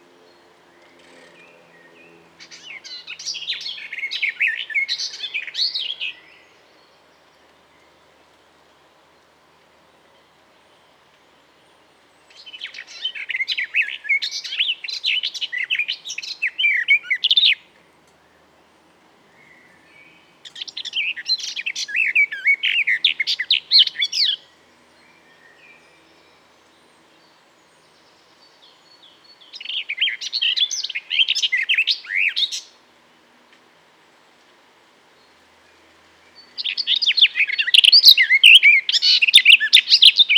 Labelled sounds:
Garden Warbler (Sylvia borin)
- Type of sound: song